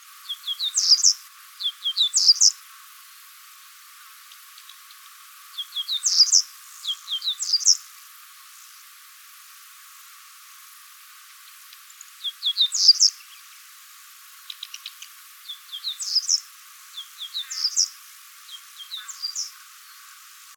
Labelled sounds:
Cinnamon-breasted Bunting (Emberiza tahapisi)
- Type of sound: call
- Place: City of Matlosana (near Klerksdorp), Southern DC, North West, South Africa
- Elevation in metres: 1400
- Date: 2022-03-10 16:30